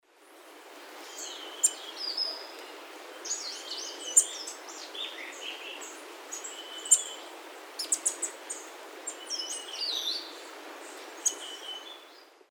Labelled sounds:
Beryl-spangled Tanager (Tangara nigroviridis)
- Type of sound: call
- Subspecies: nigroviridis
- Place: Napo: 'Cabañas San Isidro', 1-2 km SW Cosanga, Ecuador
- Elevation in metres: 2100